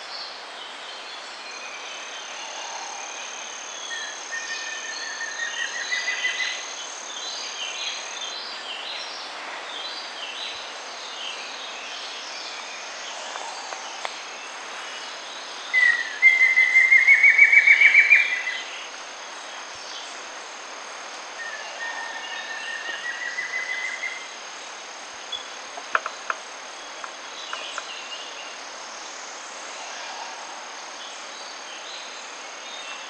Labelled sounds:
Mayan Antthrush (Formicarius moniliger)
- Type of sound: song